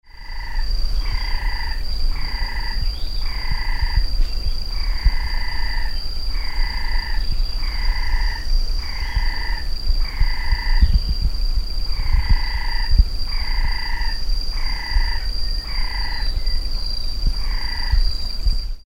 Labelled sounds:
Stiles's Tapaculo (Scytalopus stilesi)
- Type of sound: song
- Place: RNA Arrierito Antioqueno, Anorî, Antioquia, Colombia
- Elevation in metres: 1550
- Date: 2010-01-27 7:40
- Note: Not seen. End of a much longer series